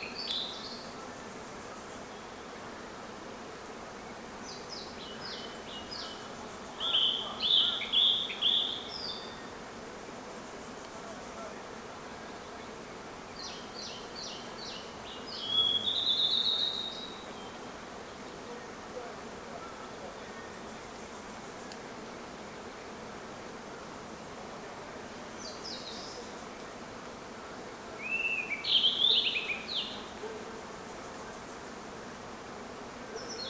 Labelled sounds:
Yellow-rumped Flycatcher (Ficedula zanthopygia)
- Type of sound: song